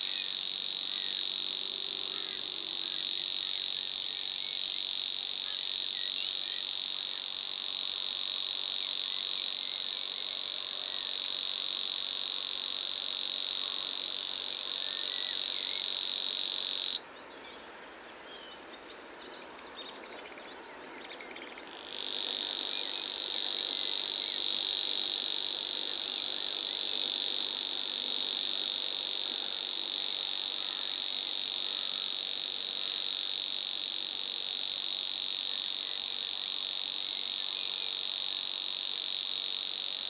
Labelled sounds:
Savi's Warbler (Locustella luscinioides)